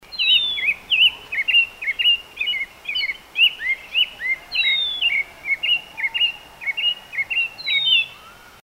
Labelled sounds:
African Thrush (Turdus pelios)
- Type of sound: song
- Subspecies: saturatus
- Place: Njotin agricultural fields 1, Njotin, Cameroon
- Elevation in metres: 2000
- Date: 2012-04-05
- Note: Singing from a copse of trees in agricultural land